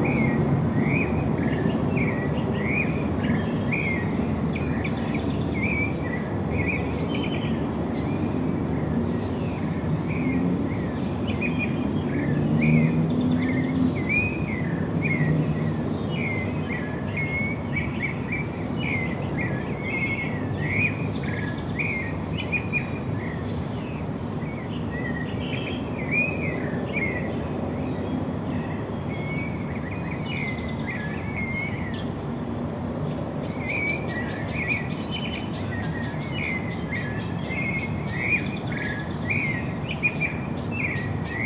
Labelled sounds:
Song Sparrow (Melospiza melodia)
- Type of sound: song